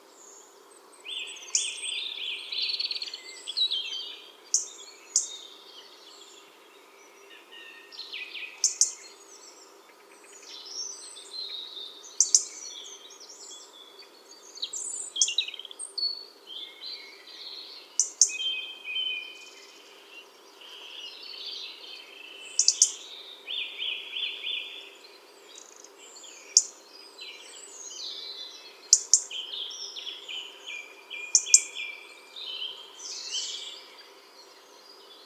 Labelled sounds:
European Robin (Erithacus rubecula)
- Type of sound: call
- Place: Diest, Vlaams-Brabant, Vlaanderen, Belgium
- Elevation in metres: 20
- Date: 2021-03-23 20:10